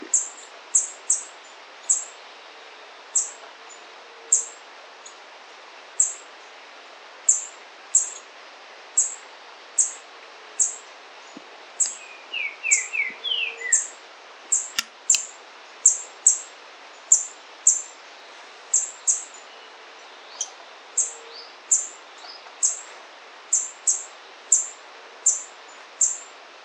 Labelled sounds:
White-browed Foliage-gleaner (Anabacerthia amaurotis)
- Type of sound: call
- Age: adult
- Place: Presidente Getúlio, Santa Catarina, Brazil
- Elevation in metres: 500
- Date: 2021-10-05 09:00